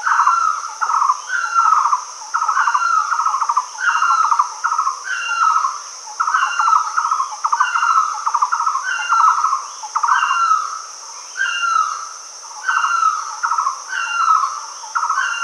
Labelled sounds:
Great Barbet (Psilopogon virens)
- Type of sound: song